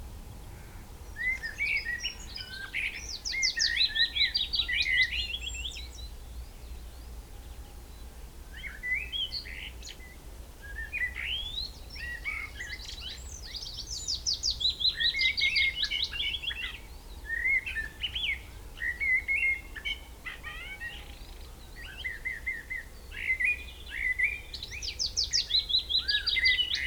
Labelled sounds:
Common Blackbird (Turdus merula)
- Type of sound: song
- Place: Ryedale District (near West Lutton), North Yorkshire, England, United Kingdom
- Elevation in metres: 100
- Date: 2017-04-19 07:14